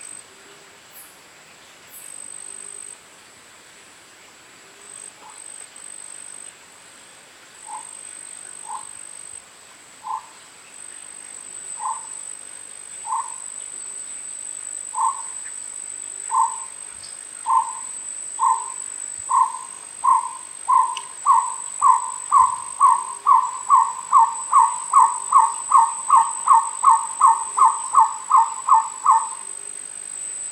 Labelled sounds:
Javan Owlet (Glaucidium castanopterum)
- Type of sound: song